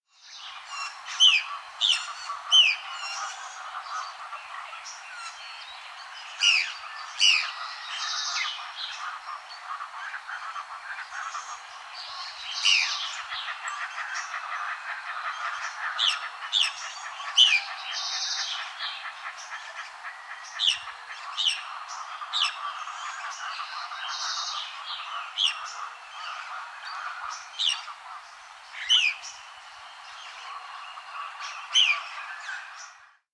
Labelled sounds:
Violaceous Jay (Cyanocorax violaceus)
- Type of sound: call
- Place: Villa Rica Coffee plantations, Pasco, Peru
- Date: 2008-08-02 06:45
- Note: ID certainty 100%. (Archiv. tape 535 side A track 128 seq. A)